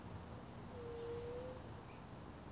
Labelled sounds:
White-tipped Dove (Leptotila verreauxi)
- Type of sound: song
- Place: Near Jardin Botanico S of Puerto Morelos, Quintana Roo, Mexico
- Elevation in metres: 10
- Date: 2016-02-01 08:17
- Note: Repeated song from up in a tree